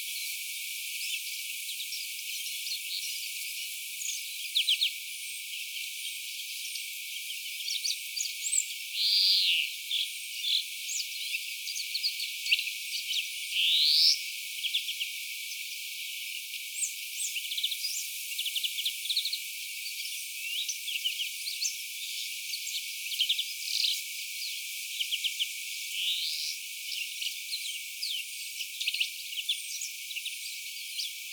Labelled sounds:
European Greenfinch (Chloris chloris)
- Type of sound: song